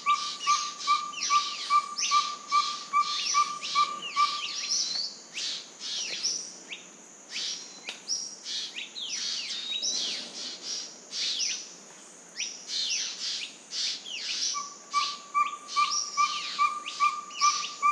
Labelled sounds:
Ferruginous Pygmy Owl (Glaucidium brasilianum)
- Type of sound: song